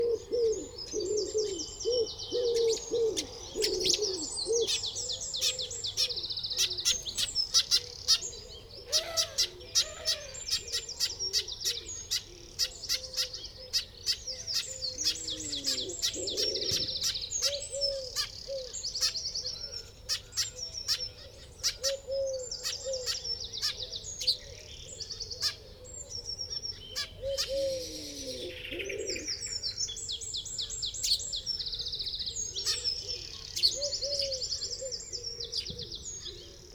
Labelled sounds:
Eurasian Tree Sparrow (Passer montanus)
- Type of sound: call
- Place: Ryedale District (near Helperthorpe), North Yorkshire, England, United Kingdom
- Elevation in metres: 80
- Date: 2016-04-08 05:58